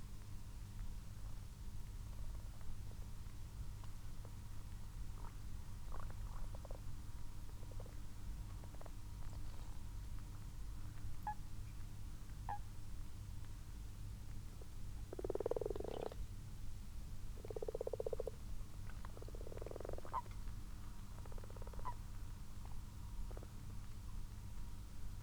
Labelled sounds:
Common Frog (Rana temporaria)
- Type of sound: advertisement call